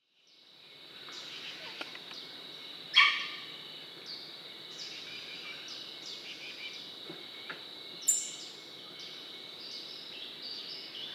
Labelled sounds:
Bower's Shrikethrush (Colluricincla boweri)
- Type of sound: call
- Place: Wooroonooran, Tablelands Regional, Queensland, Australia
- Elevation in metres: 750
- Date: 2018-08-25 16:30